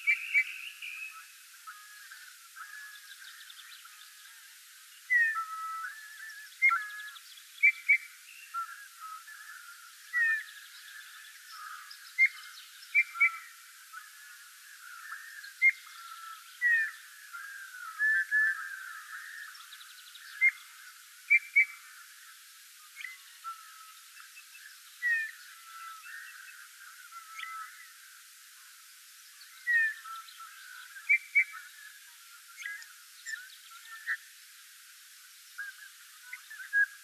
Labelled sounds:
Eurasian Bullfinch (Pyrrhula pyrrhula)